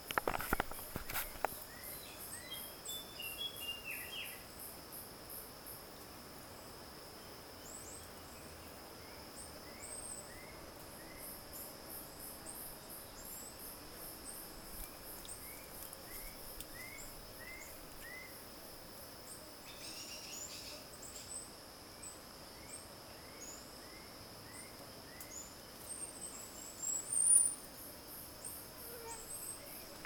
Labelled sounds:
Visayan Rhabdornis (Rhabdornis rabori)
- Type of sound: call
- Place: Mt Majda As Panay, Philippines
- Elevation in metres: 1100
- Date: 2018-04-29 09:30
- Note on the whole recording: Pair mating